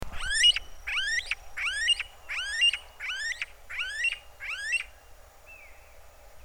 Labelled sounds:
Smooth-billed Ani (Crotophaga ani)
- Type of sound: song
- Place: Forestal Belga (Cruce Caballero), San Pedro, Misiones, Argentina
- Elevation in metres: 420
- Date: 2019-10-14 10:00
- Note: BLL524-14 "AVES ARGENTINAS/AOP Inventario Fauna"